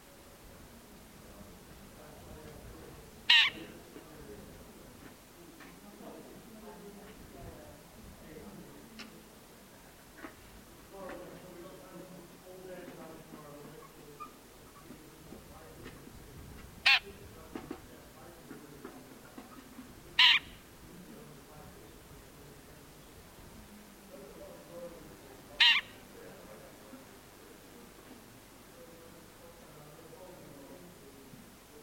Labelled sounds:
Isabelline Shrike (Lanius isabellinus)
- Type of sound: call